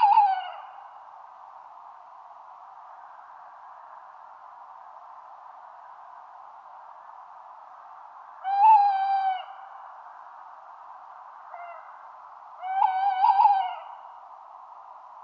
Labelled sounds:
Tawny Owl (Strix aluco)
- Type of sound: song